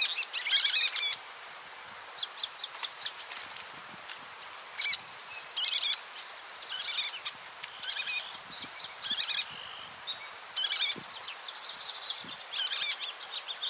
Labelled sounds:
Least Tern (Sternula antillarum)